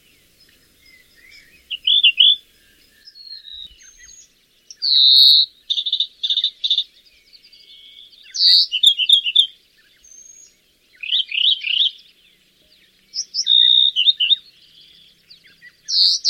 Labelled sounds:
Firethroat (Calliope pectardens)
- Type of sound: song